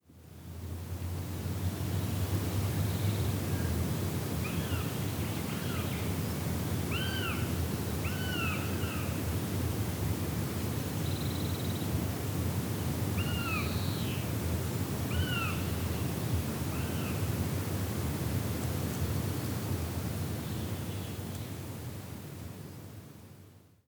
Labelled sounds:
Northern Goshawk (Accipiter gentilis)
- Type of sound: call, wailing call
- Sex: female, male
- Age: adult
- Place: Naturpark Stromberg-Heuchelberg, Baden-Württemberg, Germany
- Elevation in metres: 400
- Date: 2020-04-14 16:16
- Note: Unattended recording from frequently used forest track in mixed forest. High-pass filter 75 Hz 48 dB, Volume +20 dB. Extract of XC606122. Equipment: Sony PCM-D100. Not exact location due to conservation. Under the wings of Northern Goshawk - Goshawk calls